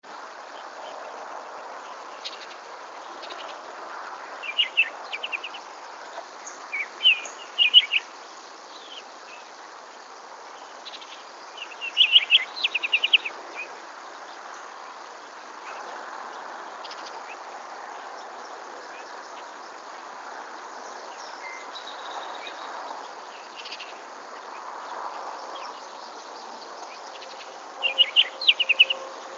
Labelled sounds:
Baltimore Oriole (Icterus galbula)
- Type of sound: call, song
- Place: Sharp's Ridge Memorial Park, Knoxville, Tennessee, United States
- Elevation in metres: 200
- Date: 2008-04-29